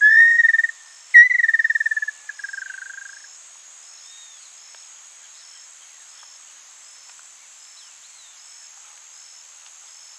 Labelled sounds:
Small-billed Tinamou (Crypturellus parvirostris)